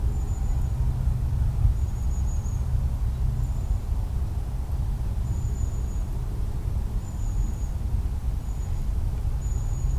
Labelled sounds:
Long-tailed Tit (Aegithalos caudatus)
- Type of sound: call
- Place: Nieuwvliet, Sluis, Zeeland, Netherlands
- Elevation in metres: 0
- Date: 2021-10-26 11:25